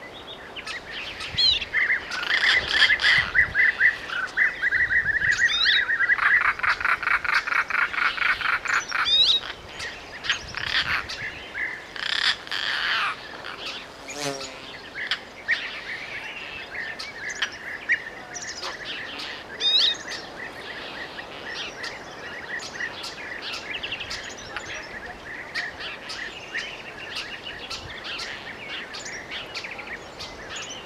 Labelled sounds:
European Roller (Coracias garrulus)